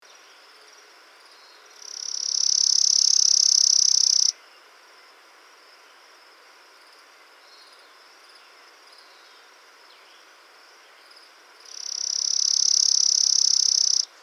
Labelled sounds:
Chipping Sparrow (Spizella passerina)
- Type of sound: call
- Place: Prairie Trail, Custer State Park, South Dakota, United States
- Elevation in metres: 1300
- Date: 2015-06-23 06:30
- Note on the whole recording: Song from a bird perched 5m up in a ponderosa pine along the side of the trail. Very fast trill with a significant crescendo, almost recalls Worm-eating Warbler. Filtered lightly below 1kHz